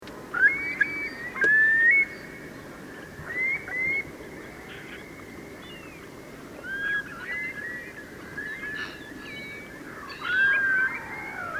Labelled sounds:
Eurasian Curlew (Numenius arquata)
- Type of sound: call
- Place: Plouezoc'h, Finistere, Brittany, France
- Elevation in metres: 30
- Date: 2013-08-20 03:00